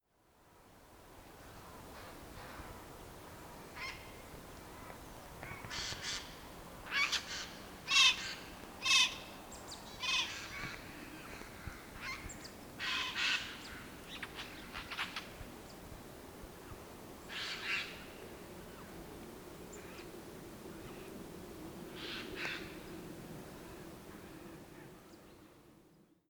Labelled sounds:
Eurasian Jay (Garrulus glandarius)
- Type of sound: flight call
- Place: Naturpark Stromberg-Heuchelberg, Baden-Württemberg, Germany
- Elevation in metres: 280
- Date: 2017-02-04 12:15
- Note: About half a dozen Jays roaming the forest. Calls in flight. MIxed forest